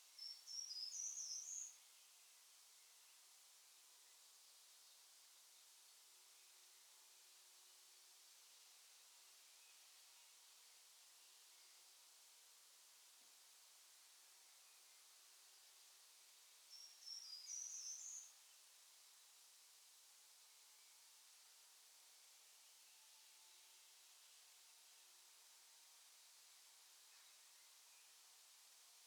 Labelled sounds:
Short-toed Treecreeper (Certhia brachydactyla)
- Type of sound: song